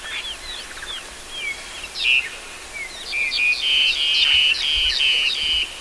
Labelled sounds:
Black-collared Starling (Gracupica nigricollis)
- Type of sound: call, song
- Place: Tmat Boey, Preah Vihear Province, Cambodia
- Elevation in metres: 70
- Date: 2015-02-07 07:00